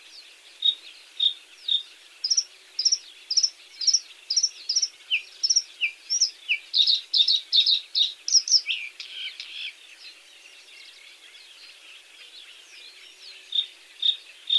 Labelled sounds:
Bluethroat (Luscinia svecica)
- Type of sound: song